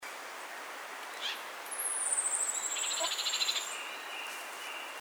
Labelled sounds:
Rifleman (Acanthisitta chloris)
- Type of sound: alarm call
- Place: Gunn Lake Nature Trail, Fiordland National Park, Southland District, Southland, New Zealand
- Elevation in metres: 480
- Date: 2014-11-24 17:00
- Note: Natural vocalizations from a birdabout 15m up in canopy of Nothofagus forest, where it was probably mobbing a Urodynamis taitensis